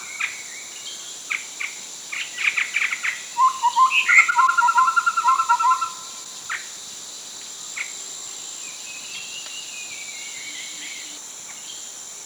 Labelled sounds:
Chestnut-rumped Babbler (Stachyris maculata)